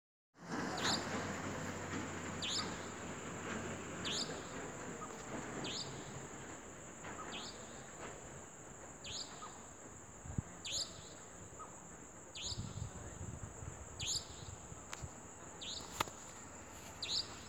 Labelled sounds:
Savanna Nightjar (Caprimulgus affinis)
- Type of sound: flight call
- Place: Thrissur, Thrissur, Kerala, India
- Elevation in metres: 40
- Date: 2018-02-05 18:05